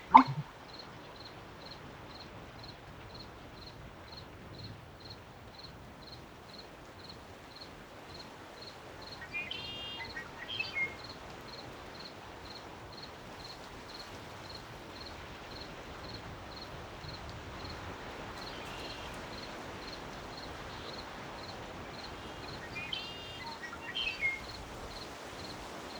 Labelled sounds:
American Bittern (Botaurus lentiginosus)
- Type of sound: song